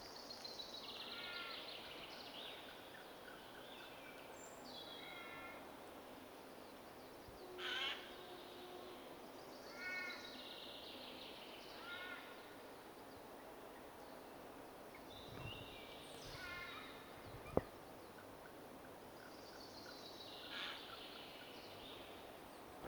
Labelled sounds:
Eurasian Jay (Garrulus glandarius)
- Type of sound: call